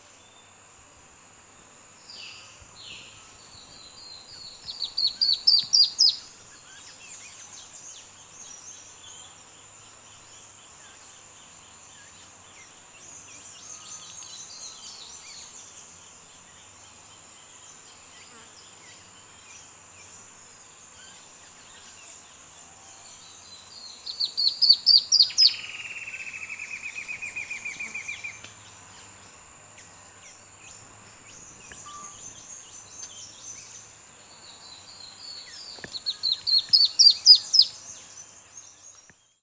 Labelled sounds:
Black-throated Antbird (Myrmophylax atrothorax)
- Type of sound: song